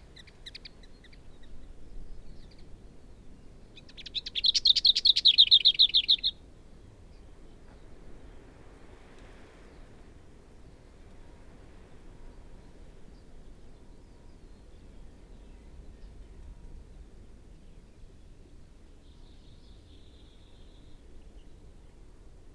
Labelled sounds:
Lesser Whitethroat (Curruca curruca)
- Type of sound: song